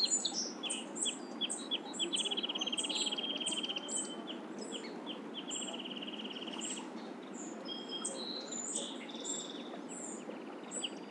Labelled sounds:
Northern Parula (Setophaga americana)
- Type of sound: song